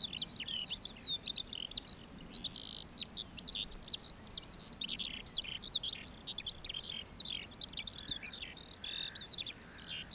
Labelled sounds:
Eurasian Skylark (Alauda arvensis)